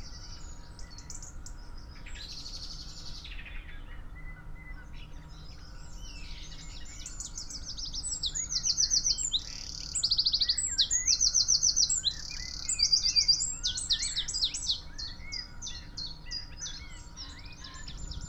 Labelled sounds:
Eurasian Wren (Troglodytes troglodytes)
- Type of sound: song